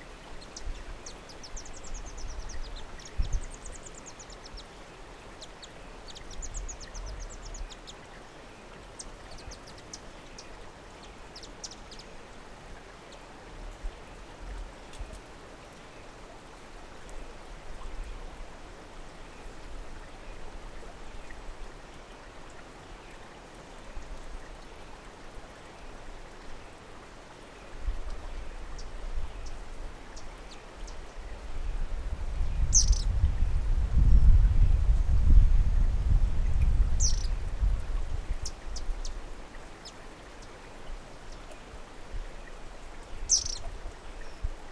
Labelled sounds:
Cinnamon Flycatcher (Pyrrhomyias cinnamomeus)
- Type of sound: duet